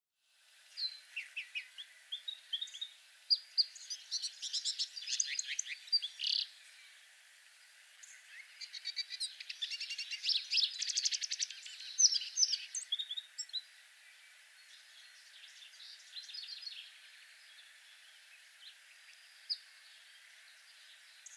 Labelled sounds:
Lawrence's Goldfinch (Spinus lawrencei)
- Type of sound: song
- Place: Bird and Butterfly Garden, Tijuana River Valley Regional Park, San Diego Co, California, United States
- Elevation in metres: 10
- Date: 2012-03-10 11:23